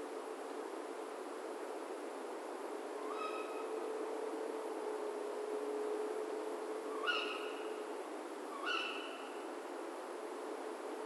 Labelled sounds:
Tawny Owl (Strix aluco)
- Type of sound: call